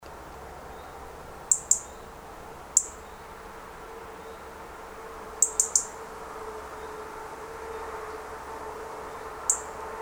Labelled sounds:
European Robin (Erithacus rubecula)
- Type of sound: alarm call
- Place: Kernu, Harju County, Estonia
- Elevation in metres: 70
- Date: 2014-08-16 06:30
- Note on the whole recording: habitat: coniferous forest